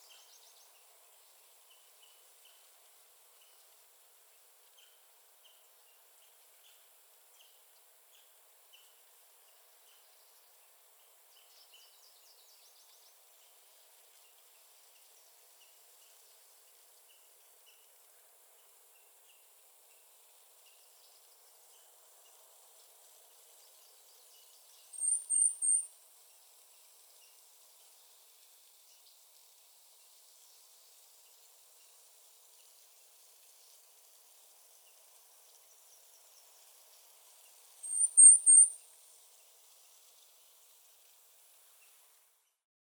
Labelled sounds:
Cape May Warbler (Setophaga tigrina)
- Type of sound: song